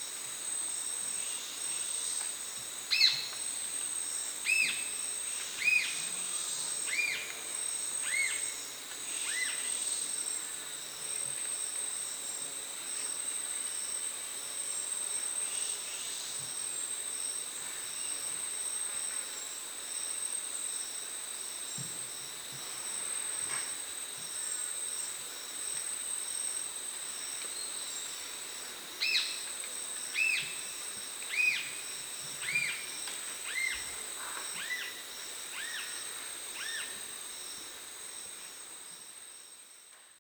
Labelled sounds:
Black-bellied Cuckoo (Piaya melanogaster)